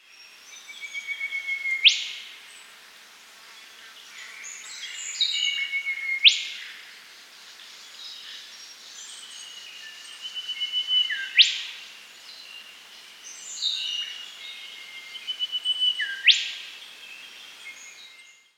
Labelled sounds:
Australian Golden Whistler (Pachycephala pectoralis)
- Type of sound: song
- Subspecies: youngi
- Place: Barrington Tops, New South Wales, Australia
- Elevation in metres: 1400
- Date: 2014-11-03 09:00